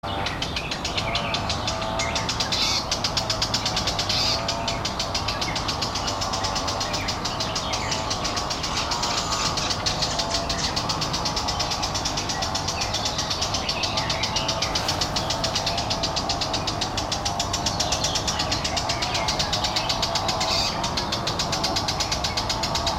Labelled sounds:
Eurasian Blackcap (Sylvia atricapilla)
- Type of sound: alarm call
- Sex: male
- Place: Cheboksary, gorod Cheboksary, Республика Чувашская - Чувашия, Russian Federation
- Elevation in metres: 190
- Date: 2015-06-04 13:30